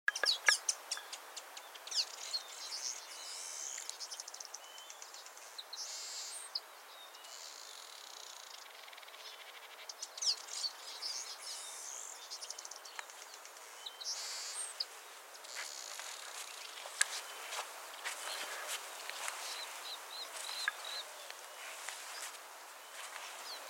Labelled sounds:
Rüppell's Weaver (Ploceus galbula)
- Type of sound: song
- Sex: male
- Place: Jazan, Saudi Arabia
- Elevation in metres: 70
- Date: 2014-01-21 12:30